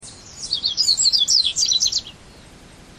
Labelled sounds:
Double-collared Seedeater (Sporophila caerulescens)
- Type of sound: song
- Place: Banhado do Maçarico, Rio Grande, Rio Grande do Sul, Brazil
- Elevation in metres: 12
- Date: 2011-12-17 12:00
- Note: After playback; in tiny sandy forest patch bordering wetland